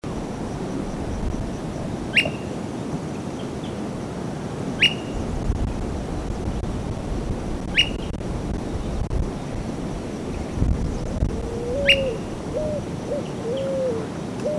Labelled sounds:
Brown-crested Flycatcher (Myiarchus tyrannulus)
- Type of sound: call
- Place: Santiago del Estero: Destacamento El Guayacán, PN Copo, Argentina
- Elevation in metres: 180
- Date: 2021-11-14 06:42